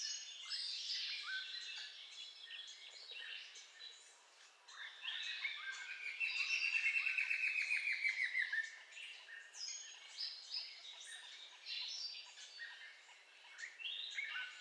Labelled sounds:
Ivory-billed Woodcreeper (Xiphorhynchus flavigaster)
- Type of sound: song